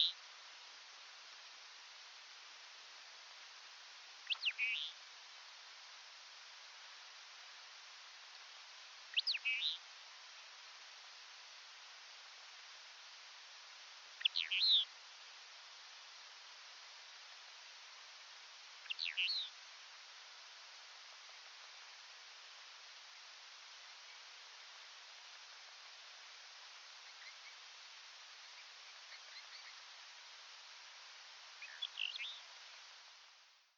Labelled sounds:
Rudd's Lark (Heteromirafra ruddi)